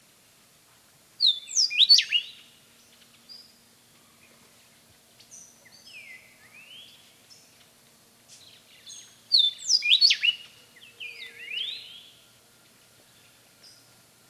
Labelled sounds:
Happy Wren (Pheugopedius felix)
- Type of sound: song
- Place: Singayta, San Blas, Nayarit, Mexico
- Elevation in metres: 50
- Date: 2002-03-31 08:00
- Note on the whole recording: ID certainty 90%. (Archiv. tape 144 side B track 33 seq. A)